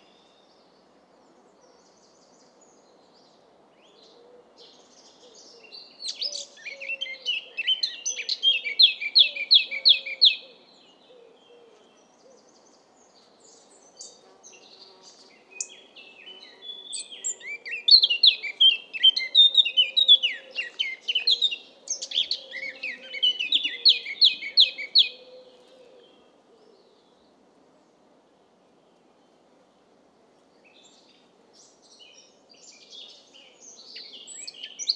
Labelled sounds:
Eurasian Blackcap (Sylvia atricapilla)
- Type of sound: song